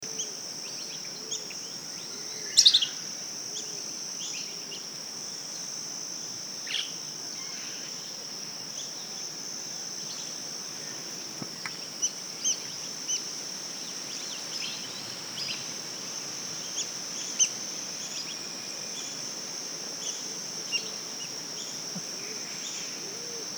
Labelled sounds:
Scaly-breasted Honeyeater (Lichmera squamata)
- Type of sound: call, song
- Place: Tanimbar Islands: site 3 (approx location), Indonesia
- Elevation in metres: 60
- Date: 2012-08-20 17:15